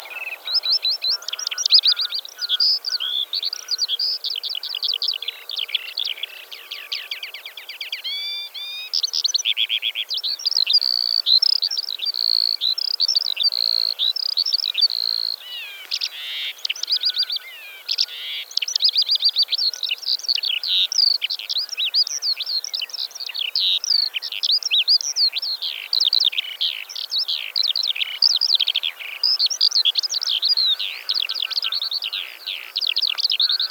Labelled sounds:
Eurasian Skylark (Alauda arvensis)
- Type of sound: song
- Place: Wetteraukreis (near Echzell), Darmstadt, Hessen, Germany
- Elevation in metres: 120
- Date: 2021-03-24 14:00